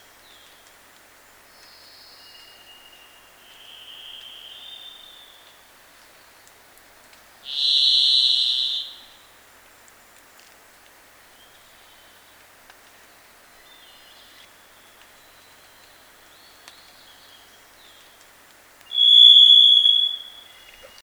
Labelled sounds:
Varied Thrush (Ixoreus naevius)
- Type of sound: song